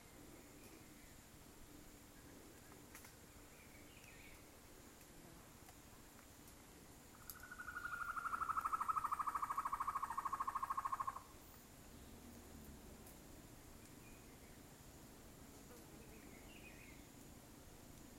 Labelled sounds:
Masked Antpitta (Hylopezus auricularis)
- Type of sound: song